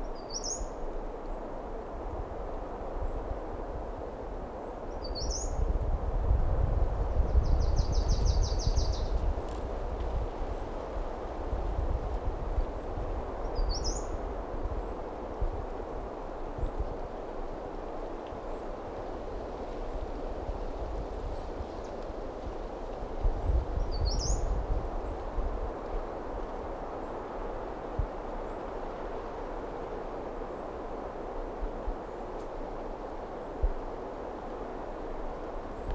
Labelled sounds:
Cabanis's Wren (Cantorchilus modestus)
- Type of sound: song